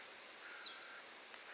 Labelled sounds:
Hume's Leaf Warbler (Phylloscopus humei)
- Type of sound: call
- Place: Brandholmen, Nyköping, Sweden
- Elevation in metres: 0
- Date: 2020-12-23 08:57
- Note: Olympus LS-11, Telinga Pro mic